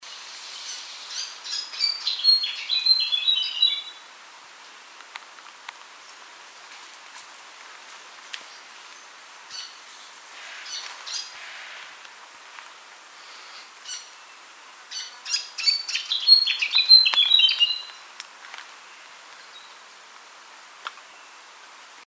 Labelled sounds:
Dimorphic Fantail (Rhipidura brachyrhyncha)
- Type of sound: song
- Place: Kumul Lodge, Enga province, Papua New Guinea
- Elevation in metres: 2600
- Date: 2007-06-24 15:25